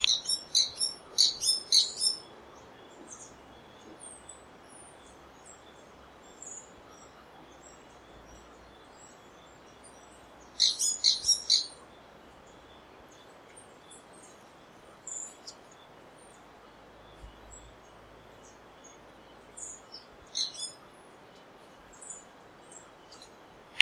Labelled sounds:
Crested Ant Tanager (Habia cristata)
- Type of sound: call
- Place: Otun Quimbaya Reserve, Colombia
- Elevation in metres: 1900
- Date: 2012-02-25 15:00